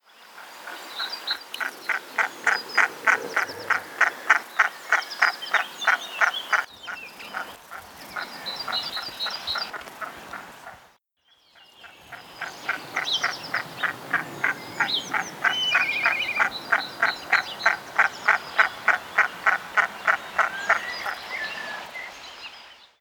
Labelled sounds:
Common Merganser (Mergus merganser)
- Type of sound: flight call
- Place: Walliswil bei Wangen, Wangen, Bern, Switzerland
- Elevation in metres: 420
- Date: 2016-05-16 07:33